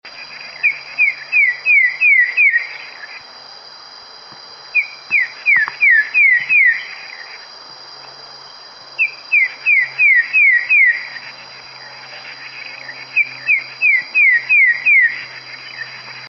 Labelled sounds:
Olive Bushshrike (Chlorophoneus olivaceus)
- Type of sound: song
- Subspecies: olivaceus
- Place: Mt Sheba, South Africa
- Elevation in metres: 1700
- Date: 2009-12-30 11:17